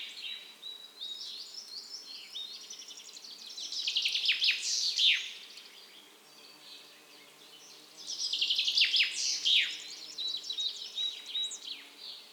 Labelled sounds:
Common Chaffinch (Fringilla coelebs)
- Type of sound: song